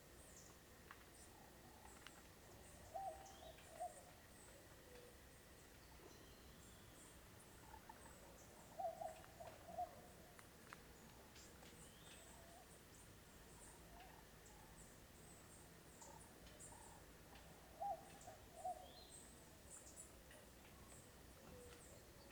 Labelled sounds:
Jamaican Crow (Corvus jamaicensis)
- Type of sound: call